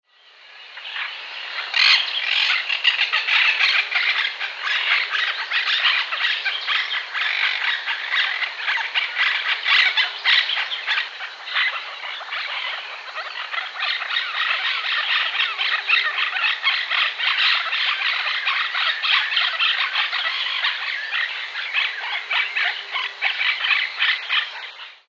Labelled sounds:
Monk Parakeet (Myiopsitta monachus)
- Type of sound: call
- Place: Otamendi, Campana, Buenos Aires, Argentina
- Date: 2001-11-22